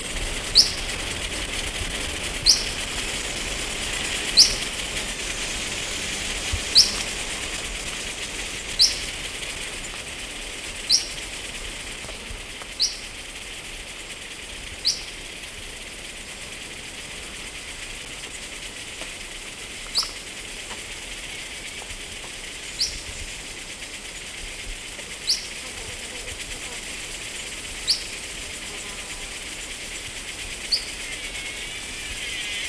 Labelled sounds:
Short-tailed Pygmy Tyrant (Myiornis ecaudatus)
- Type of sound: call
- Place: Noel Kempff Mercado National Park, Los Fierros, Bolivia
- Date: 2002-11-26 07:45
- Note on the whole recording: Perch height 12 m. Distance to mike: 18 m. series of single calls presumably given by male, though pair present. Habitat: Evergreen lowland forest, Terra firme forest. Ref: NKM12A002